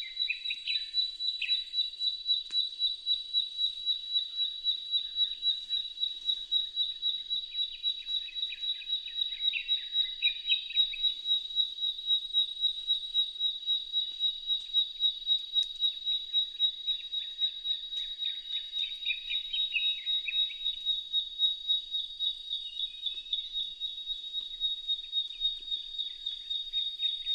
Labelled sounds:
Olive-green Camaroptera (Camaroptera chloronota)
- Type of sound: song